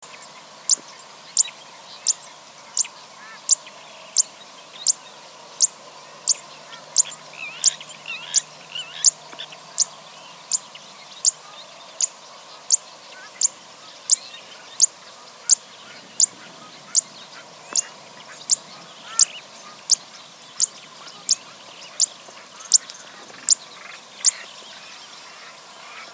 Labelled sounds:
Zitting Cisticola (Cisticola juncidis)
- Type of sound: song
- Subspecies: terrestris
- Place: Benfontijn Gamereserve, Lejweleputswa, Free State, South Africa
- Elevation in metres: 1200
- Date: 2013-01-21